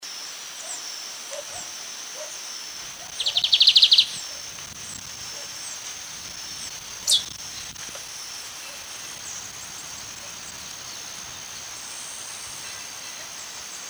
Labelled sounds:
Lined Seedeater (Sporophila lineola)
- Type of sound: call, song
- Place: Sao Francisco Xavier, SP, Brazil
- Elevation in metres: 1000
- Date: 1998-02-23 10:30
- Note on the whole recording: perched on wire in garden of hotel